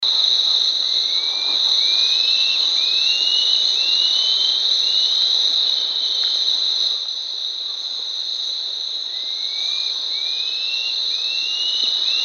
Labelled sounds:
Common Scale-backed Antbird (Willisornis poecilinotus)
- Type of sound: song
- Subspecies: lepidonota
- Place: PNN Amacaycau, Leticia, Amazonas, Colombia
- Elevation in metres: 110